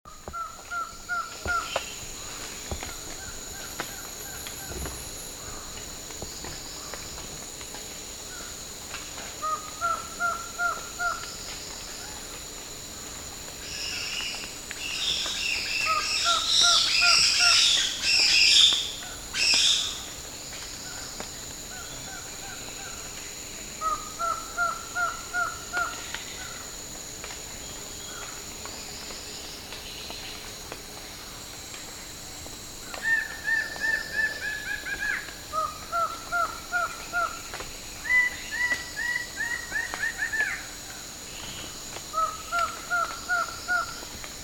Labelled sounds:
White-shouldered Antshrike (Thamnophilus aethiops)
- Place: PNN Chiribiquete, cunaré- Amú, Colombia
- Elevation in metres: 350
- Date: 2001-01-02